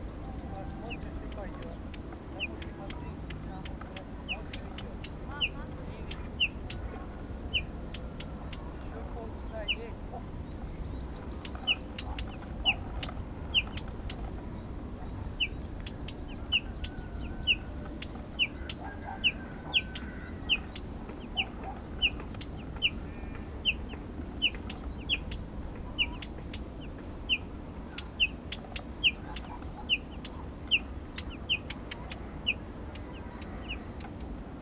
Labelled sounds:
Whinchat (Saxicola rubetra)
- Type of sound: alarm call